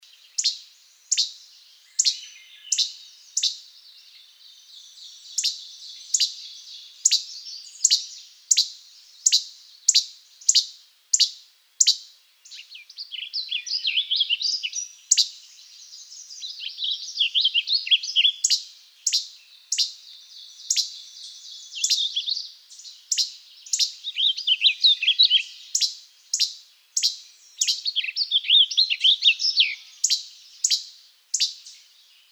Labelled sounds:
Least Flycatcher (Empidonax minimus)
- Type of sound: song
- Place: Beatton Provincial Park, British Columbia, Canada
- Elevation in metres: 700
- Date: 2014-06-18 07:00